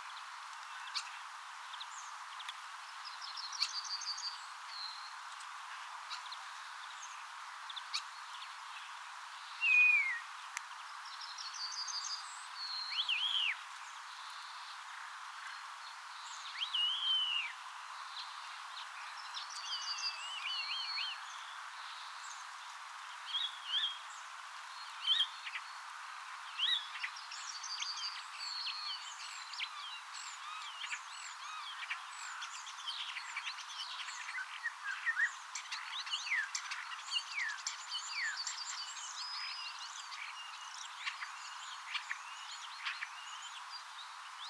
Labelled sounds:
Common Starling (Sturnus vulgaris)
- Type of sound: song